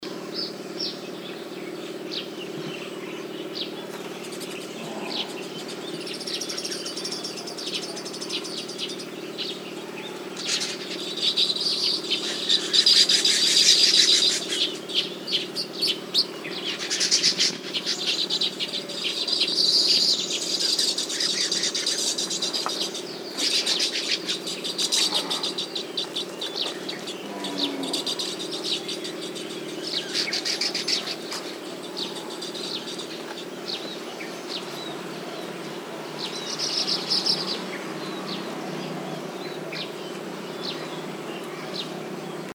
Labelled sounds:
Baya Weaver (Ploceus philippinus)
- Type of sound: song
- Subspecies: angelorum
- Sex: male
- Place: Chhrieave, nr Siem Reap, Cambodia
- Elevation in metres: 10
- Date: 2013-03-13 16:30
- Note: Displaying at a nest high in the canopy of tall trees around rural houses [subspecies Id could be incorrect?] Same colony as in XC157270 but not the same individual